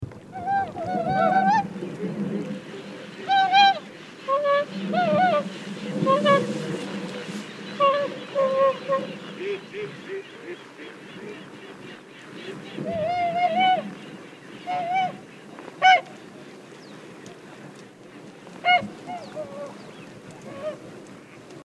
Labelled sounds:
Whooper Swan (Cygnus cygnus)
- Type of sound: flight call
- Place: Noteć River Valley (near Nowy Dwór), Wielkopolskie Voivodeship, Poland
- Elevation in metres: 50
- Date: 2014-02-22 09:00
- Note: Flock of birds (10 individuals) flying at low altitude